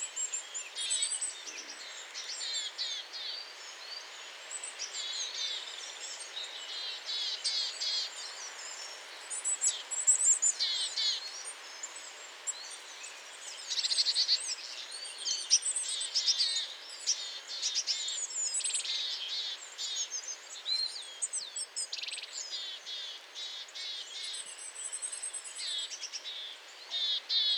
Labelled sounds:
Willow Tit (Poecile montanus)